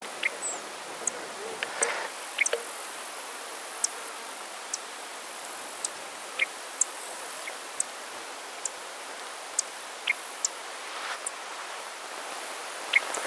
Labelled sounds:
Savannah Sparrow (Passerculus sandwichensis)
- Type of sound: call
- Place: Soapstone Prairie Natural Area, Colorado, United States
- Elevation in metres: 1800
- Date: 2016-07-23 11:00